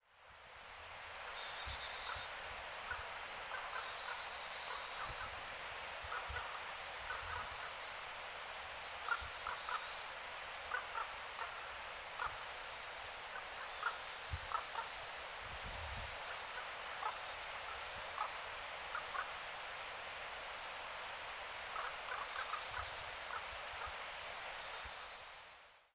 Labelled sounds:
Northern Raven (Corvus corax)
- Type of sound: alarm call, call
- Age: adult
- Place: Arrondissement de Bonneville (near Cordon), Haute-Savoie, Auvergne-Rhône-Alpes, France
- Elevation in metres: 900
- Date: 2024-03-12 11:00
- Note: Alarm because there is a goshawk